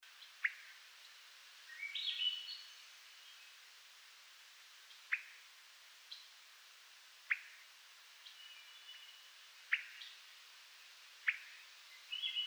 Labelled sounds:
Swainson's Thrush (Catharus ustulatus)
- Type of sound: call
- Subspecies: swainsoni
- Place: near Del Rio, near Chetwynd, British Columbia, Canada
- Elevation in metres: 700
- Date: 2014-06-18 21:31